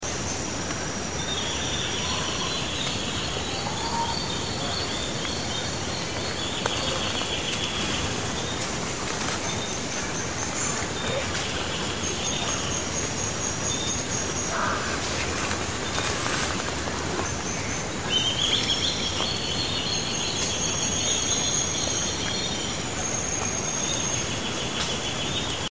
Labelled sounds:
Swallow-tailed Kite (Elanoides forficatus)
- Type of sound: song
- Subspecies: yetapa
- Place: Paragominas, PA, Brazil, Bacia 142
- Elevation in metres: 142
- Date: 2010-09-03 06:10